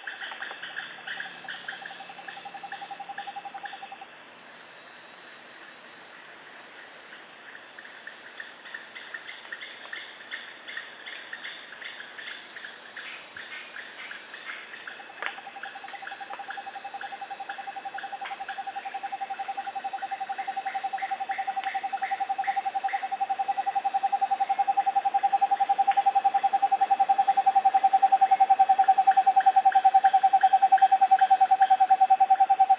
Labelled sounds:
Black-capped Screech Owl (Megascops atricapilla)
- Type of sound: song